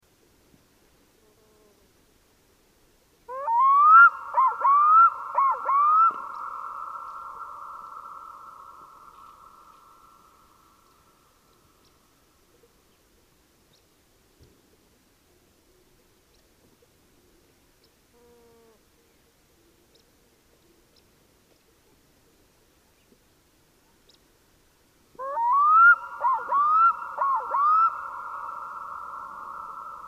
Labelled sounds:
Black-throated Loon (Gavia arctica)
- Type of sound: call, song
- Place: Stora Valsjön, Unden, Västergötland, Sweden
- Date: 2009-05-01 21:00